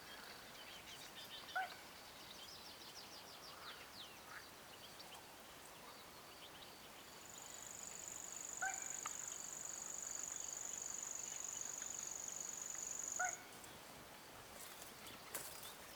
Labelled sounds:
Common Grasshopper Warbler (Locustella naevia)
- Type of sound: song